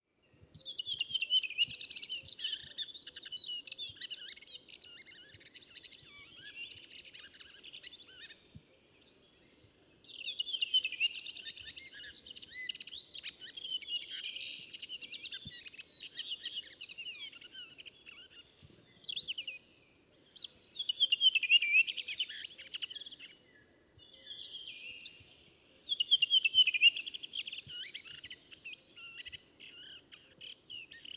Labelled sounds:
Redwing (Turdus iliacus)
- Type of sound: song
- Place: Grundträsket. Lycksele Municipality, Västerbottens län, Sweden
- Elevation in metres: 550
- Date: 2019-06-12 05:00